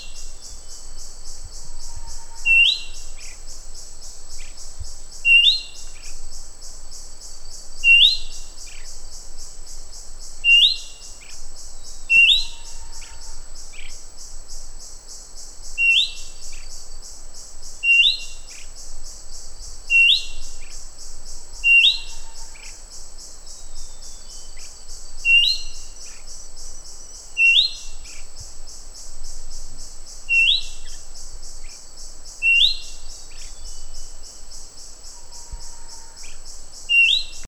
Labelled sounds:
Ferruginous Babbler (Pellorneum bicolor)
- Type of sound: song